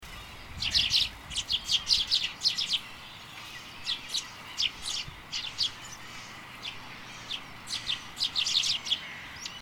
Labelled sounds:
Eurasian Tree Sparrow (Passer montanus)
- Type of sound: call
- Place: Beddington Farm, London, United Kingdom
- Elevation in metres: 30
- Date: 2011-12-31 14:00